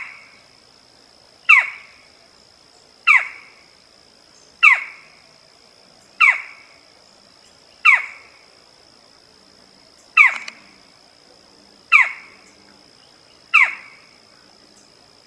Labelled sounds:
Barred Forest Falcon (Micrastur ruficollis)